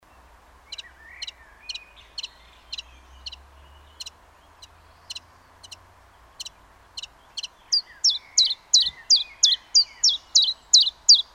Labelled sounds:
Common Chiffchaff (Phylloscopus collybita)
- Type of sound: song
- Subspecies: collybita
- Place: Arkadia Park, Warsaw, Poland
- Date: 2012-06-23 10:30
- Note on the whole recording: subspecies is probable. From the top of the tree - steady bird